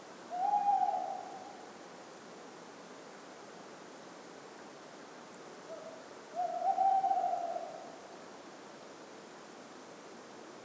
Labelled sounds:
Tawny Owl (Strix aluco)
- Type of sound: song